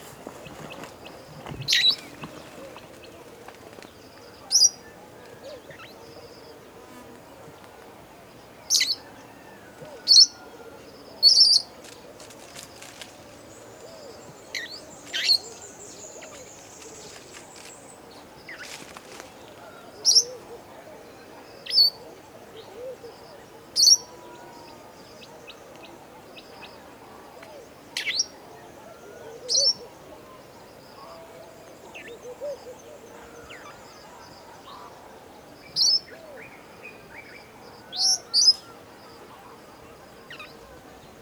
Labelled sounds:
Meyer's Parrot (Poicephalus meyeri)
- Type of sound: song
- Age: adult
- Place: West Kanyada (near Rodi Kopany), Asego, Homa Bay County, Kenya
- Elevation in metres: 1400
- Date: 2023-06-04 07:00